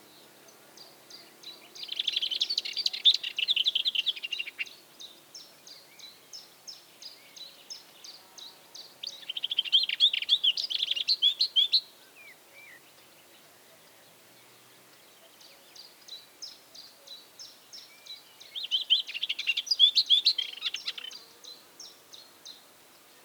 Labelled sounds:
Hume's Whitethroat (Curruca althaea)
- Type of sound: song